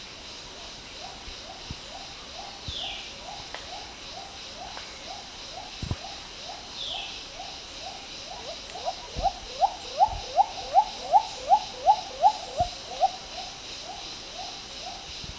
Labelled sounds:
Little Cuckoo-Dove (Macropygia ruficeps)
- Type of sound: song
- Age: adult
- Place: Pine Tree Trail, Fraser's Hill, Pahang, Malaysia
- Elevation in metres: 1300
- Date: 2019-06-13 08:25
- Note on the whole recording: A couple of birds singing